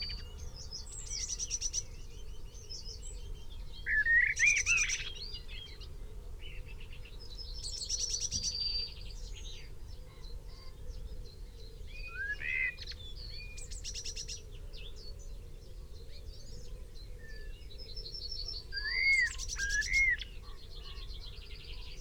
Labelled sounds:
Common Blackbird (Turdus merula)
- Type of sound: song